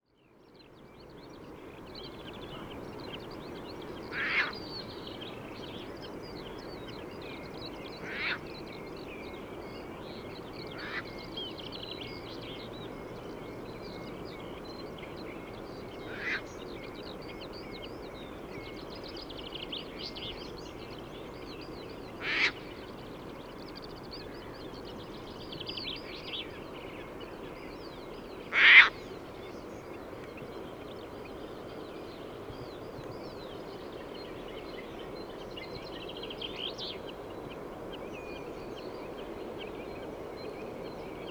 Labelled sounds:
Caspian Tern (Hydroprogne caspia)
- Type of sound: call, flight call
- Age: adult
- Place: Sandemar, Sweden
- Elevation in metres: 10
- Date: 2023-04-23 09:30
- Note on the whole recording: Flight calls from passing bird